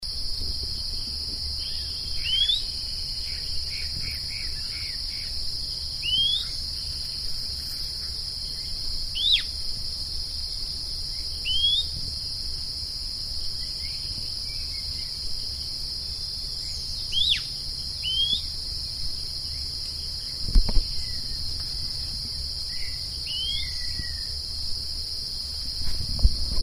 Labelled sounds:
Fuscous Flycatcher (Cnemotriccus fuscatus)
- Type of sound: call
- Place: Estancia Virocay, Virasoro, Corrientes, Argentina
- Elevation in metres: 200
- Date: 2010-12-16 7:00